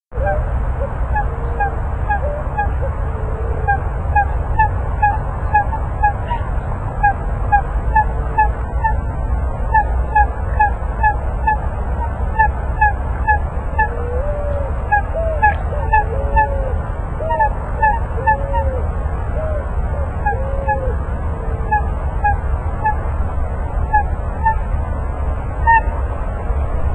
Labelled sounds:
Great Grebe (Podiceps major)
- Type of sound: song
- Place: Salto, Uruguay
- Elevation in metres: 50